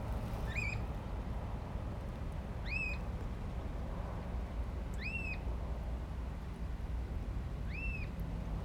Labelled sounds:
Black Oystercatcher (Haematopus bachmani)
- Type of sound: call
- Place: Cordova Veterans Memorial (near Cordova), Chugach, Alaska, United States
- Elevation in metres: 10
- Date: 2023-08-26 12:00
- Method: in the hand
- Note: OYSTERCATCHERS feeding on mudflats